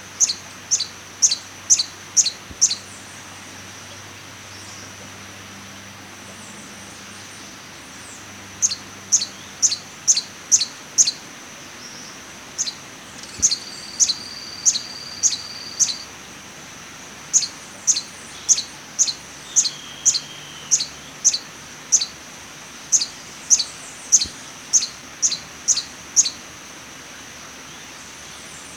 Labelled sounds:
Brown Violetear (Colibri delphinae)
- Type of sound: song